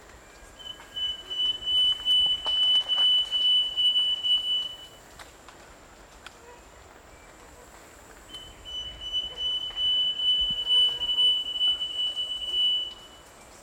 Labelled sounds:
Blue Jewel-babbler (Ptilorrhoa caerulescens)